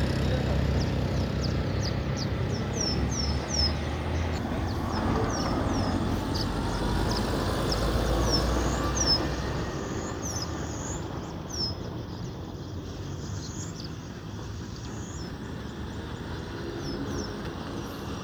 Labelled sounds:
Blue-and-white Swallow (Pygochelidon cyanoleuca)